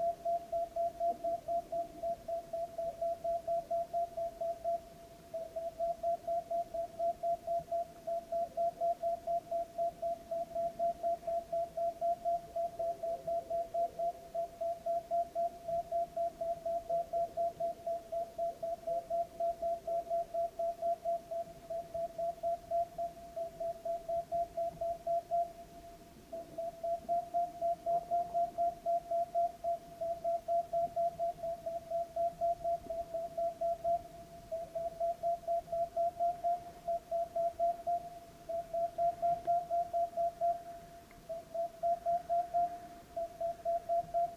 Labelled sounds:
Boreal Owl (Aegolius funereus)